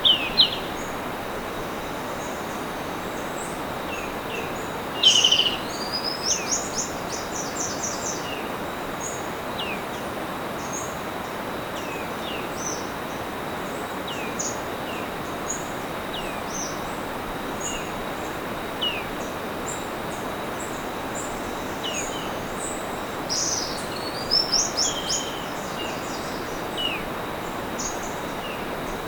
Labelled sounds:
Variegated Bristle Tyrant (Pogonotriccus poecilotis)
- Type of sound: call